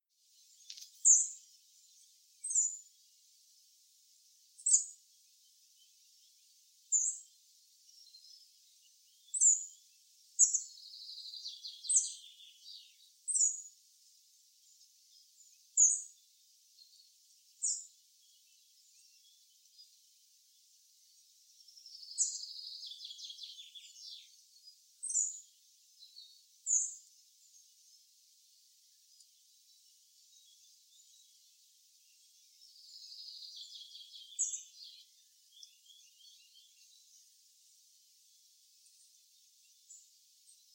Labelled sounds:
Spotted Flycatcher (Muscicapa striata)
- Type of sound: song
- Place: Vardarac, Općina Bilje, Osječko-baranjska županija, Croatia
- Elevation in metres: 80
- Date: 2021-06-01 10:00